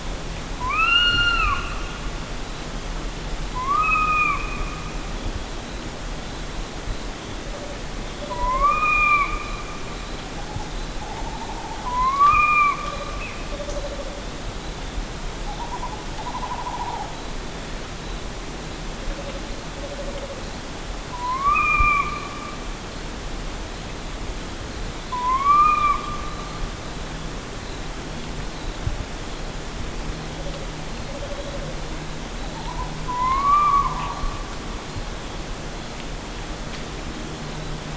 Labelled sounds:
Northern Saw-whet Owl (Aegolius acadicus)
- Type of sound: call
- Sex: male
- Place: San Olene Canyon, San Gabriel Mountains, Los Angeles County, California, United States
- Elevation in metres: 850
- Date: 2019-01-30 19:00
- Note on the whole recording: Various calls in response to playback. This is the third consecutive winter that I've found this species in this area; to date, I have not found evidence that they nest at this elevation in these mountains. Identified as a male by its advertising toots, although those don't appear on every recording in this sequence. Habitat: east-west canyon with thick forest on the north facing slopes and thick chaparral on the south facing slopes. The bird was in the forest, which consists of California bay, canyon live oak, madrone, bigleaf maple, and bigcone Douglas-fir. Equipment: Sony PCM-M10 and a Sennheiser ME67